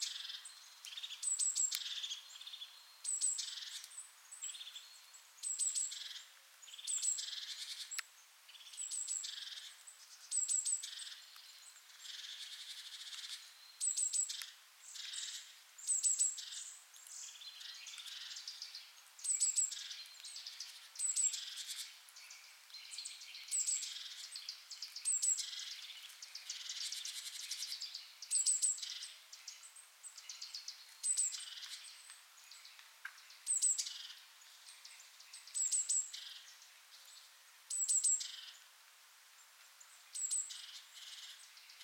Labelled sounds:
European Crested Tit (Lophophanes cristatus)
- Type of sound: call